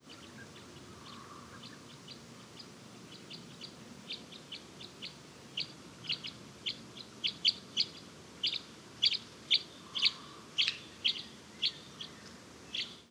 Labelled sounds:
Red Crossbill (Loxia curvirostra)
- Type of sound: flight call
- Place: Överrödå, Umeå, Västerbottens län, Sweden
- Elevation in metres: 280
- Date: 2022-01-25 09:00